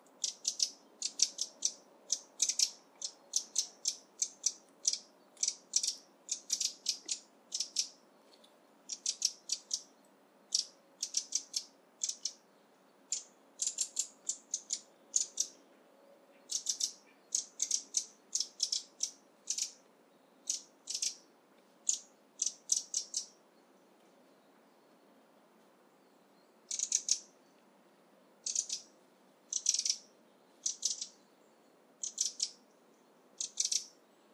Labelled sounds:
Eurasian Wren (Troglodytes troglodytes)
- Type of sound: call
- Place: Oder-Spree (near Storkow (Mark)), Brandenburg, Germany
- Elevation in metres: 40
- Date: 2021-11-01 07:38